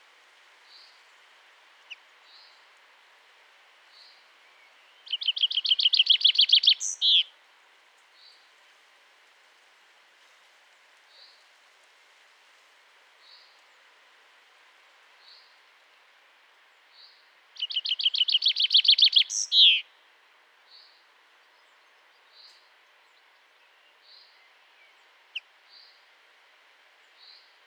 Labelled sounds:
Common Chaffinch (Fringilla coelebs)
- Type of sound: song